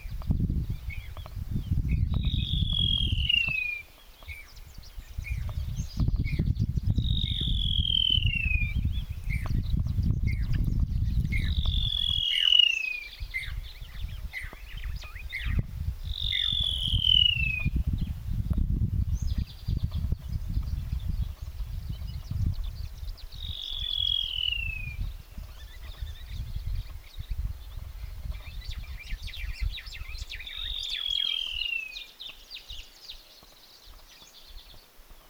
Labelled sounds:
African Rock Pipit (Anthus crenatus)
- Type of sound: song